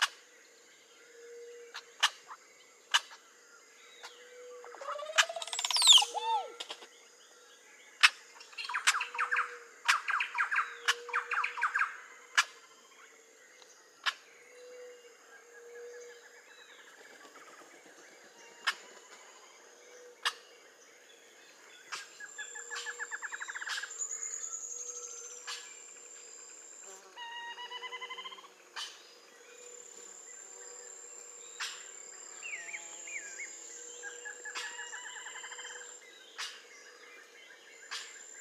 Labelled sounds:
Thrush-like Wren (Campylorhynchus turdinus)